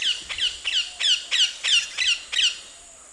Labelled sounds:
Red-cheeked Parrot (Geoffroyus geoffroyi)
- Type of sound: flight call
- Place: Weda, Central Halmahera, North Maluku, Indonesia
- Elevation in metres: 200
- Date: 2013-09-16 10:30